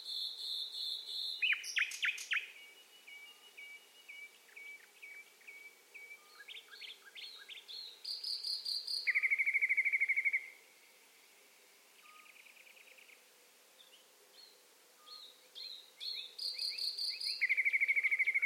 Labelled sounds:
Common Nightingale (Luscinia megarhynchos)
- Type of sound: song